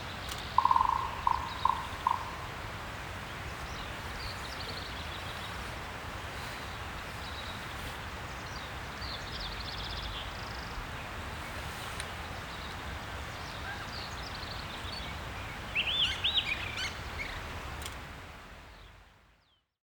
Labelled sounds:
Olive-sided Flycatcher (Contopus cooperi)